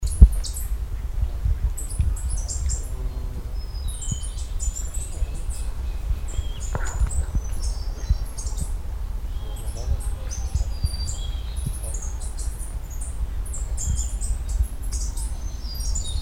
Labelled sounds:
Black-cheeked Warbler (Basileuterus melanogenys)